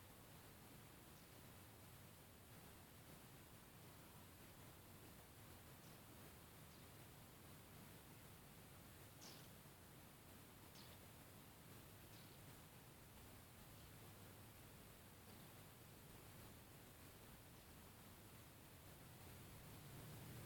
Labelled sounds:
Cream-colored Courser (Cursorius cursor)
- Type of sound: alarm call